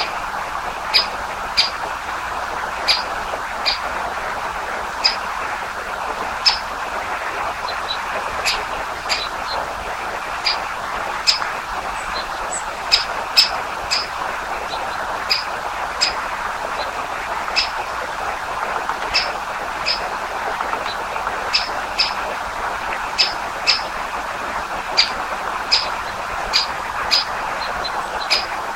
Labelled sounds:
Great Spotted Woodpecker (Dendrocopos major)
- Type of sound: call